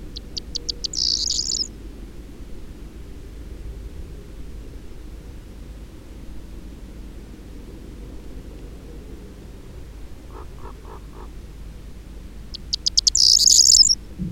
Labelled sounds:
Corn Bunting (Emberiza calandra)